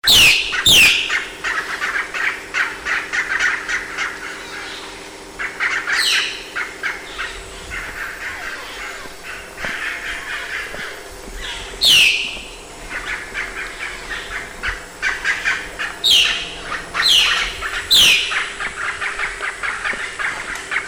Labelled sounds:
Violaceous Jay (Cyanocorax violaceus)
- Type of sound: call
- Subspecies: violaceus
- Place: Yarina Lodge, Rio Napo, Orellana, Ecuador
- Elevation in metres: 320
- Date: 2017-01-17 09:00